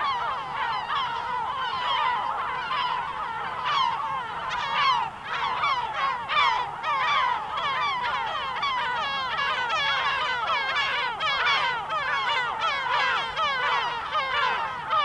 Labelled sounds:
Yellow-legged Gull (Larus michahellis)